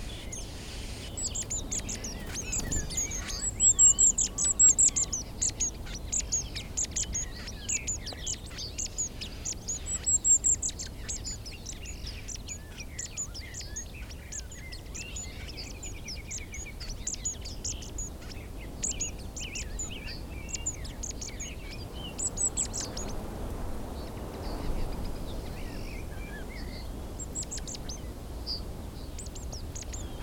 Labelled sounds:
Long-tailed Tit (Aegithalos caudatus)